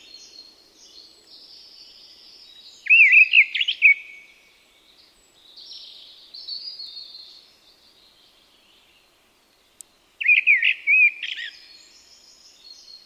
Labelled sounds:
Mistle Thrush (Turdus viscivorus)
- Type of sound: song